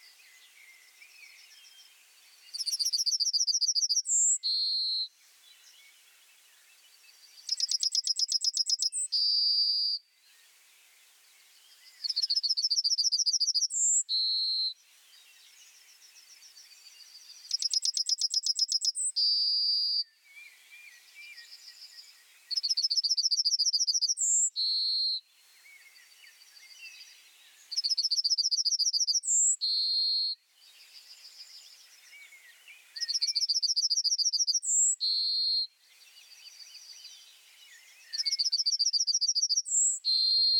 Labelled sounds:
Yellowhammer (Emberiza citrinella)
- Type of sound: song